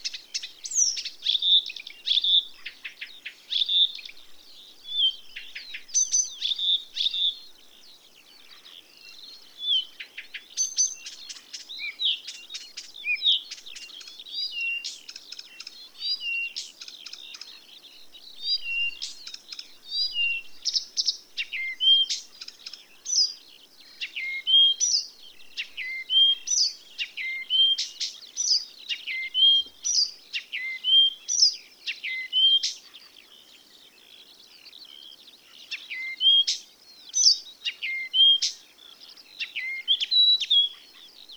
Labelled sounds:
Blyth's Reed Warbler (Acrocephalus dumetorum)